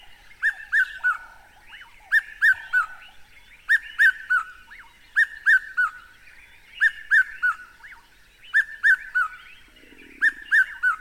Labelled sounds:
Red-chested Cuckoo (Cuculus solitarius)
- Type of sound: song
- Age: adult
- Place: Nyabushozi (near Village), Kiruhura, Western Region, Uganda
- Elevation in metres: 1300
- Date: 2005-11-17 08:00
- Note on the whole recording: No modification. Wooded savannah, near the lodge. Coordinates are not exact